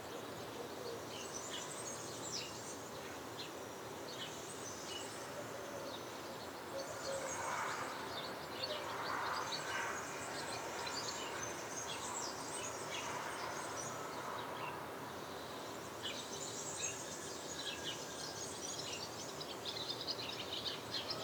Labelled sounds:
European Serin (Serinus serinus)
- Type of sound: song